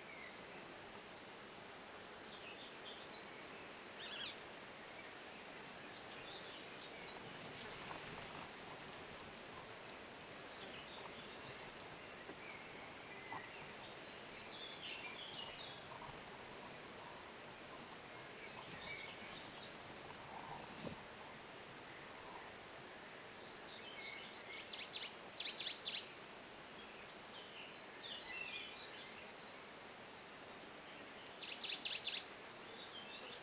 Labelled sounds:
Icterine Warbler (Hippolais icterina)
- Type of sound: song